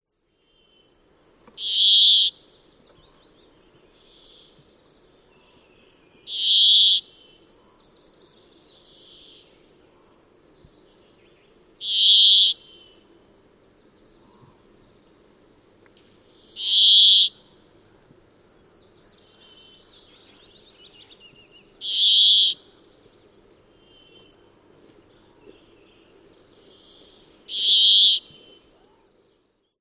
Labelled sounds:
Brambling (Fringilla montifringilla)
- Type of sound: song
- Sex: male
- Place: Luspebryggan, Jokkmokk Municipality, Norrbottens län, Sweden
- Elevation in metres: 380
- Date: 2020-06-13 06:30